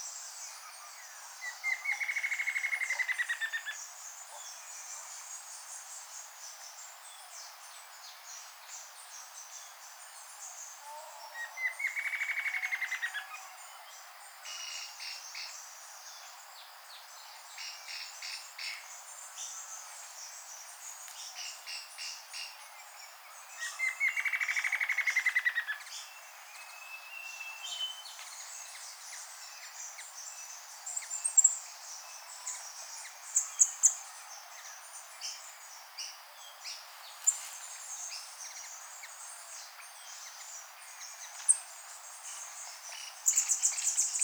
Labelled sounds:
Ash-throated Antwren (Herpsilochmus parkeri)
- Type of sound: song
- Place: Jepelacio (near Pacaypite), Moyobamba, San Martín, Peru
- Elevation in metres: 1300
- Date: 2023-11-15 06:30